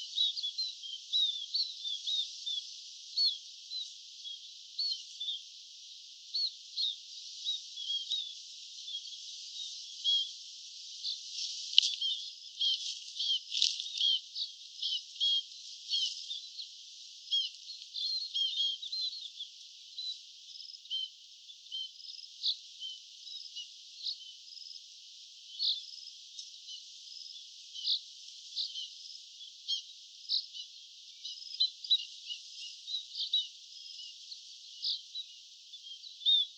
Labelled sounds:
Scaly-breasted Munia (Lonchura punctulata)
- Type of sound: song